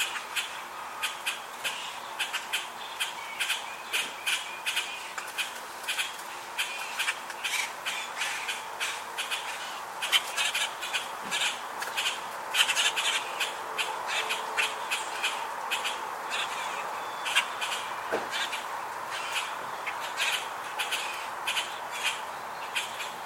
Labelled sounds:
Common Grackle (Quiscalus quiscula)
- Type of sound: flight call